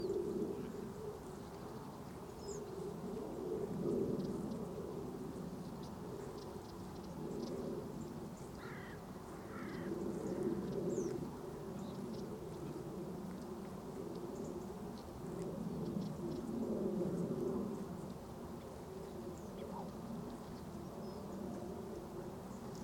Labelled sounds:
Olive-backed Pipit (Anthus hodgsoni)
- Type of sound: flight call
- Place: Wellin, Namur, Wallonie, Belgium
- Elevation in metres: 340
- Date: 2021-10-23 10:30
- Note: Not sure